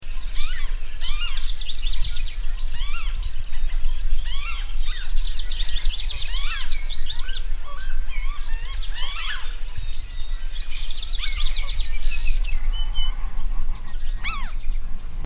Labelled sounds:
Franklin's Gull (Leucophaeus pipixcan)
- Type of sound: flight call
- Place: 3 km south of Fishing Lake, SK, Canada
- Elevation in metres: 3
- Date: 2013-05-28 06:21